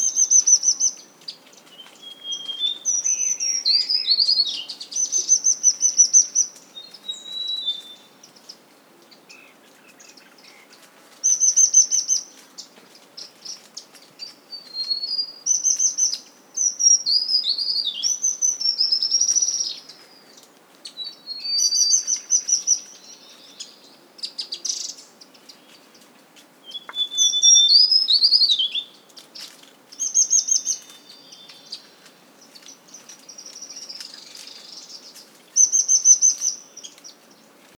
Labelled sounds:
Yellow-throated Fulvetta (Schoeniparus cinereus)
- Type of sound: call